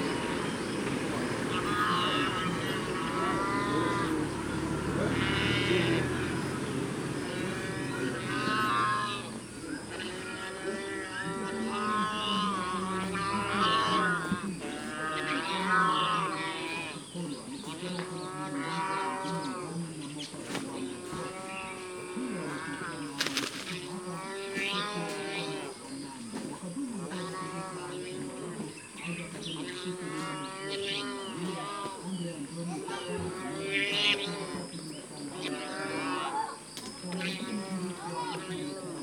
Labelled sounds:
Great White Pelican (Pelecanus onocrotalus)
- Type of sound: begging call